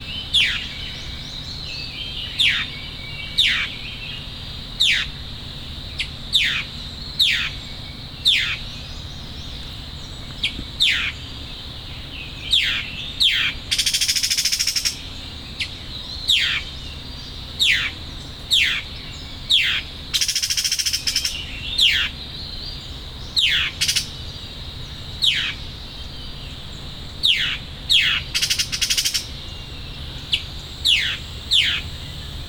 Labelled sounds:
Grey-headed Parrotbill (Psittiparus gularis)
- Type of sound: call, song
- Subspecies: fokiensis
- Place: Qingcheng Shan, Sichuan Sheng, China
- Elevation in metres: 800
- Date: 2017-04-17 09:30
- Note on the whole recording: obviously two sounds are given by one bird. The chattering at 14sec is particularly obvious